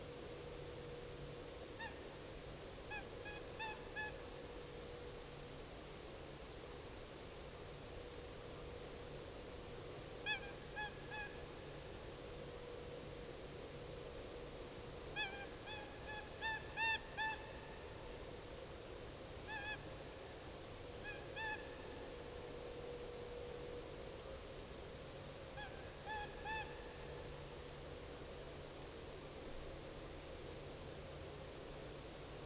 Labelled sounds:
Eurasian Coot (Fulica atra)
- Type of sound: flight call, nocturnal flight call
- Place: Tjele, Viborg Municipality, Central Denmark Region, Denmark
- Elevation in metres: 10
- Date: 2022-04-21 04:00